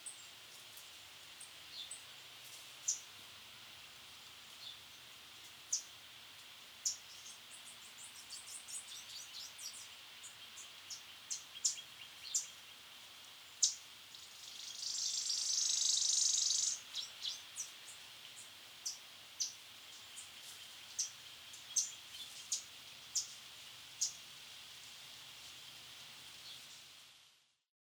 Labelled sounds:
Worm-eating Warbler (Helmitheros vermivorum)